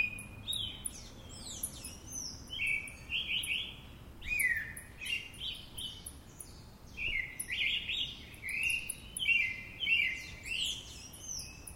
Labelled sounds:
Black-billed Thrush (Turdus ignobilis)
- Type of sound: dawn song